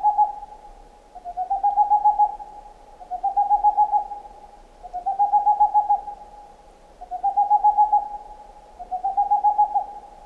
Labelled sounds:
Boreal Owl (Aegolius funereus)